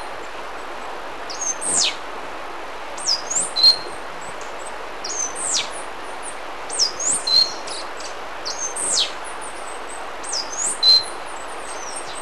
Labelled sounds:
Grey-browed Brushfinch (Arremon assimilis)
- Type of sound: song